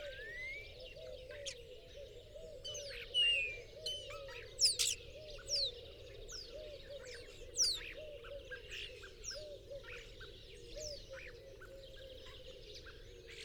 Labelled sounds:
Common Starling (Sturnus vulgaris)
- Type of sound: call